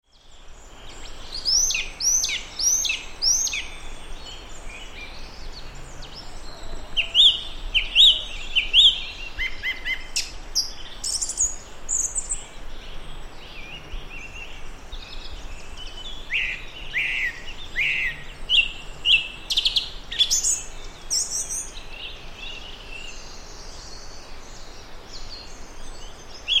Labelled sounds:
Song Thrush (Turdus philomelos)
- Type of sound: song
- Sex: male
- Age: adult
- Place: Sisalde, Ames, A Coruña, Galicia, Spain
- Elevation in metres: 30
- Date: 2021-02-15 08:30
- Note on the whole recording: This song is part of a collection of 4 songs recorded in a 600-meter long transect walk on 02/15/21 between 8 am and 8.45 am. Each male was between 150 and 250 meters away from the next. The other songs are: XC621802, XC621799, XC621800